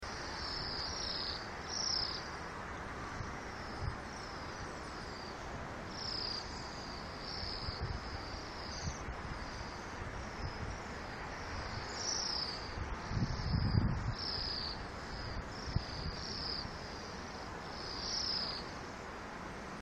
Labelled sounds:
Bohemian Waxwing (Bombycilla garrulus)
- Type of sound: call
- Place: Edmonton, Alberta, Canada
- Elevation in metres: 650
- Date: 2014-04-08 12:30